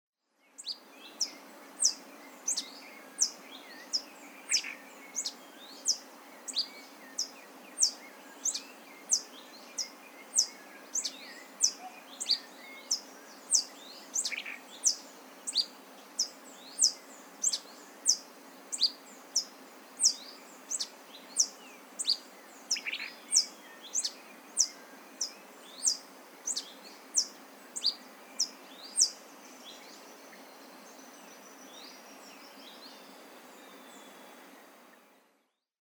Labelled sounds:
Buff-throated Warbling Finch (Microspingus lateralis)
- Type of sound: song
- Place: São José dos Campos-São Paulo, Brazil
- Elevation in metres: 1
- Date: 2011-03-17 11:00